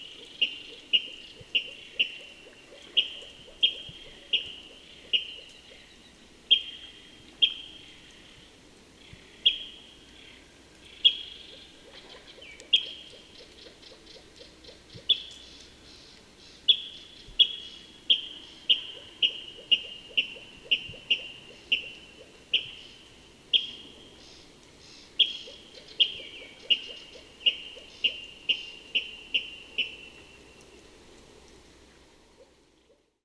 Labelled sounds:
Water Rail (Rallus aquaticus)
- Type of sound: call